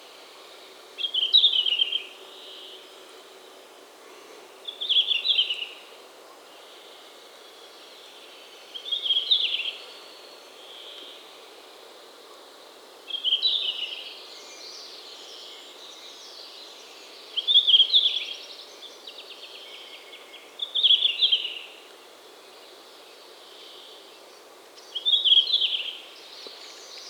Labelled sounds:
Red-flanked Bluetail (Tarsiger cyanurus)
- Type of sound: song
- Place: Slyudyansky District, Irkutskaya oblast, Russian Federation
- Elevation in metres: 500
- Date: 2019-06-27 05:00